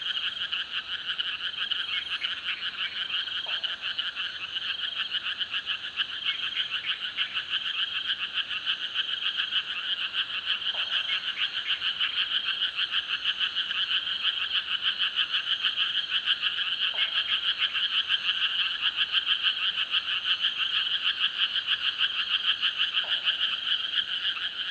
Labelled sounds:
Broad-palmed Frog (Litoria latopalmata)
- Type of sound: advertisement call